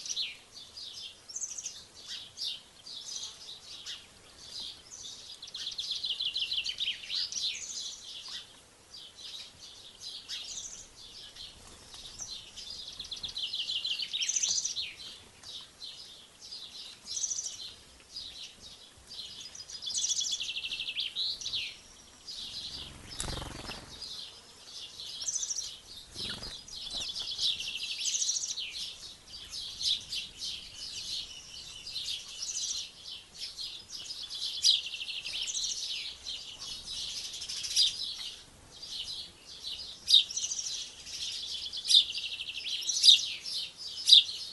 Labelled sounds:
House Sparrow (Passer domesticus)